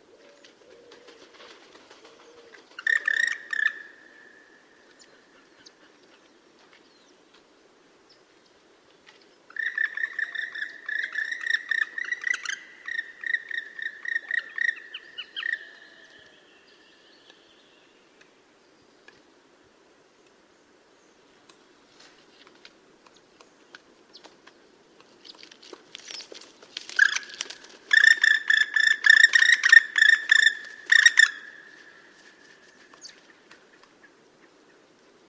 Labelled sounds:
Black Woodpecker (Dryocopus martius)
- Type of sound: call